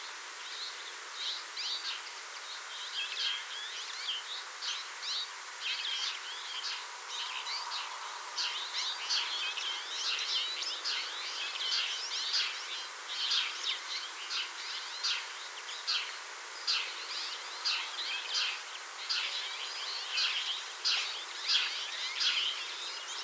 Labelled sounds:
Twite (Linaria flavirostris)
- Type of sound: call, flight call, song
- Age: adult
- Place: Straumsbukta SNI, Norway
- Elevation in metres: 10
- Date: 2024-04-17 12:30
- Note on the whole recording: Parabola placed on ground under feeder, birds perched in trees above